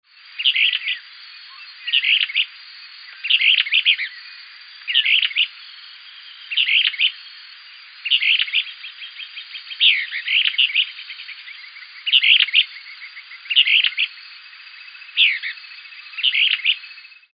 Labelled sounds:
Large Elaenia (Elaenia spectabilis)
- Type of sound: song
- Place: Estancia El Cachape, Chaco, Argentina
- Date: 1999-10-16